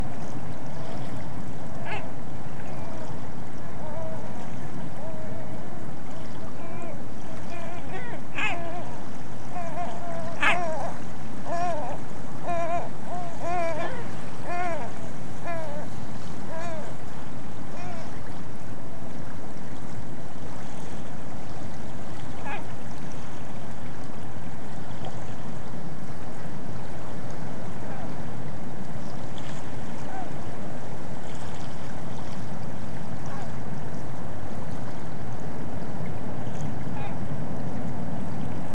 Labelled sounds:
Great Black-backed Gull (Larus marinus)
- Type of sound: nocturnal flight call
- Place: Barleycove, County Cork, Ireland
- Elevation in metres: 0
- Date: 2022-08-05 04:30